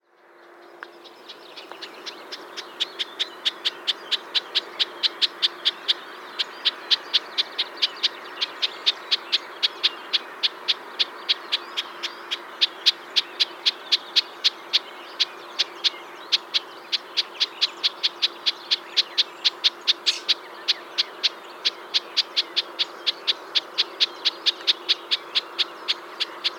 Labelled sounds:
Garden Warbler (Sylvia borin)
- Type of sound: alarm call, call
- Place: Gunzgen, Olten, Solothurn, Switzerland
- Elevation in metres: 440
- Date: 2017-06-15 06:24